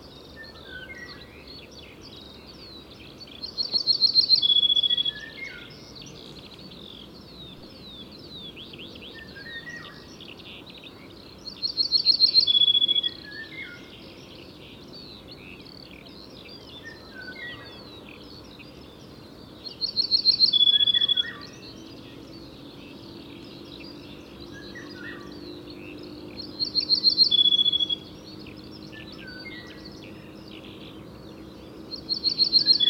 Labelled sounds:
Ortolan Bunting (Emberiza hortulana)
- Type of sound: song